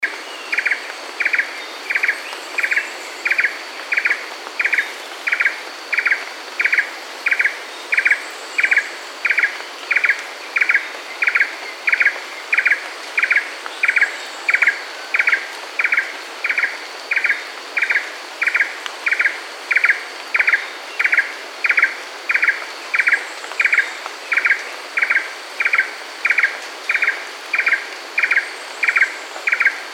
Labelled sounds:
Blue-eared Barbet (Psilopogon duvaucelii)
- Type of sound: song
- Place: Bakalalan-Bario Rd, Sarawak, Indonesia
- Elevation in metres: 1100
- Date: 2014-04-15 07:52